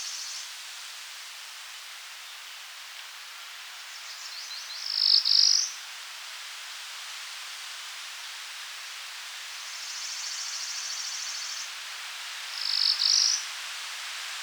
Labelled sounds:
Cerulean Warbler (Setophaga cerulea)
- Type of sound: song